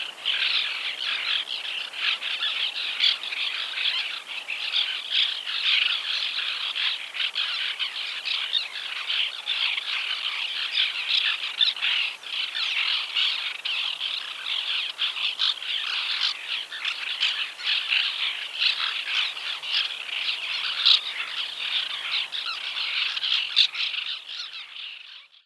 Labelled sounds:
White-winged Tern (Chlidonias leucopterus)
- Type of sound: flight call